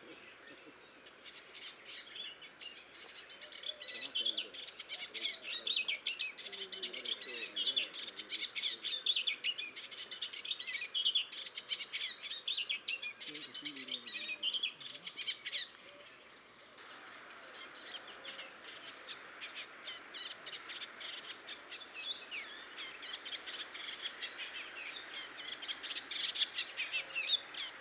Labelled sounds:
Eastern Olivaceous Warbler (Iduna pallida)
- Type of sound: song